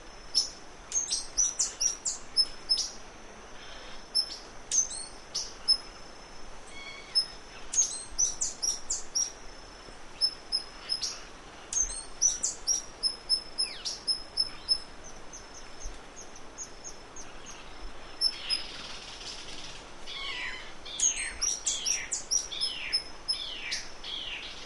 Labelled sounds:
Golden-tailed Sapphire (Chrysuronia oenone)
- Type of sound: song